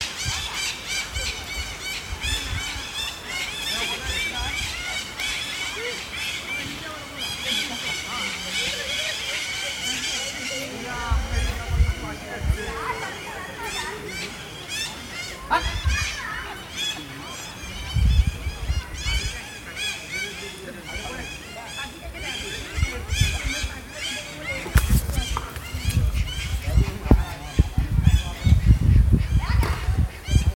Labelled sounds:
Red-breasted Parakeet (Psittacula alexandri)
- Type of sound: alarm call, call
- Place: South Andaman, Andaman and Nicobar Islands, India
- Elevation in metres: 10
- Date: 2019-08-14 14:30